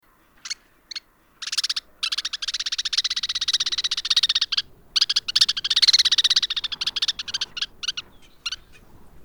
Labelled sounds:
Dark-winged Canastero (Asthenes arequipae)
- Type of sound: song
- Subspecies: undescribed
- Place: Quebrada Toro Muerto, Nazca-Cuzco Highway, 74.5km east of Nazca, Nazca, Peru
- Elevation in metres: 3600
- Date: 2011-03-30 11:00